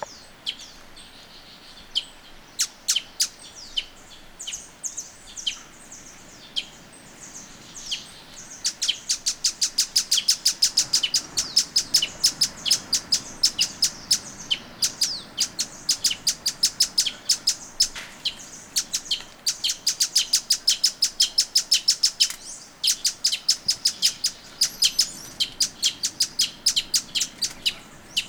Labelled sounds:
Saw-billed Hermit (Ramphodon naevius)
- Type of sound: canto